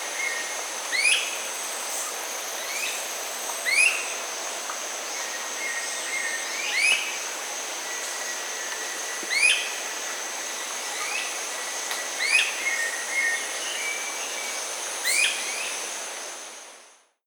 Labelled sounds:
Great Crested Flycatcher (Myiarchus crinitus)
- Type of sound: call
- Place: Rio Claro, Doradal, Antioquia, Colombia
- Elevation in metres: 400
- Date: 2020-03-13 17:00